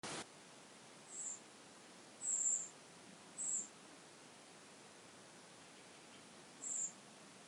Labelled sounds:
Common Blackbird (Turdus merula)
- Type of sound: call
- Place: Siebentischwald, Augsburg, Bavarian Swabia, Bavaria, Germany
- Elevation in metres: 500
- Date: 2017-11-09 09:00